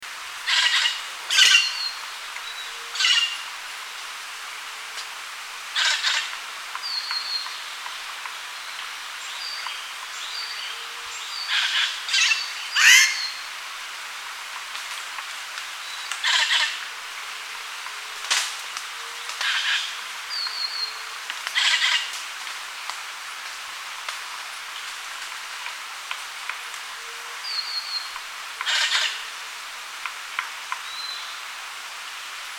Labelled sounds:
San Blas Jay (Cyanocorax sanblasianus)
- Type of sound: call
- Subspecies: nelsoni
- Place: Barranca El Choncho, Jalisco, Mexico
- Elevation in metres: 340
- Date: 2015-04-03 08:51